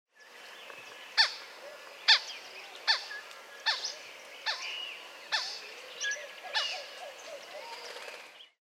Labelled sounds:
White-throated Tapaculo (Scelorchilus albicollis)
- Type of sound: call
- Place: Parque Nacional La Campana, Sector Cajón, V Región, Chile
- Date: 2018-12-09 09:00